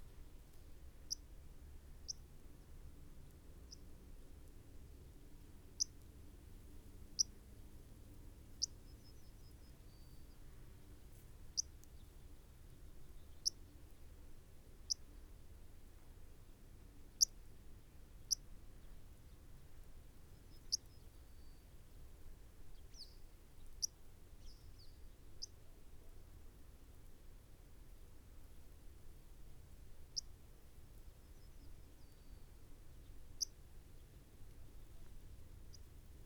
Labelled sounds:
Corn Bunting (Emberiza calandra)
- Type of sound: call